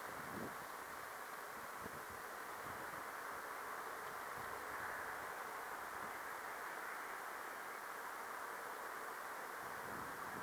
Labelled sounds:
Mallard (Anas platyrhynchos)